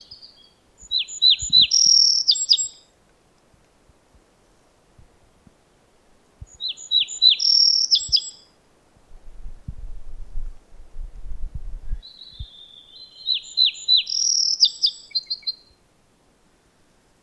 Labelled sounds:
Little Bunting (Emberiza pusilla)
- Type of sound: song
- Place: Pechengsky District, Murmanskaya oblast', Russian Federation
- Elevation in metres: 90
- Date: 2019-06-01 14:30